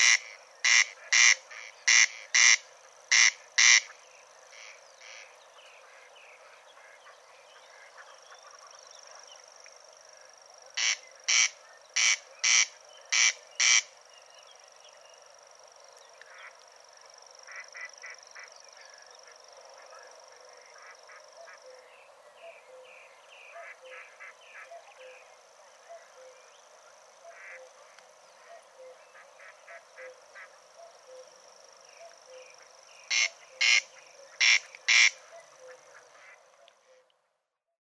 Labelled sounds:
Corn Crake (Crex crex)
- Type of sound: song